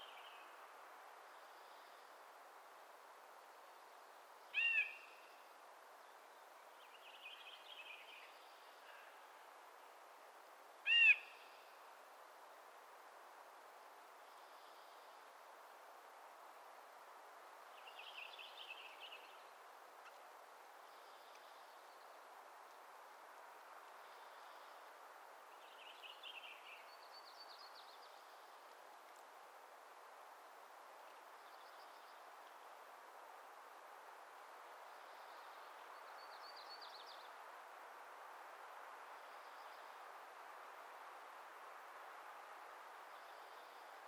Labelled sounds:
White-breasted Nuthatch (Sitta carolinensis)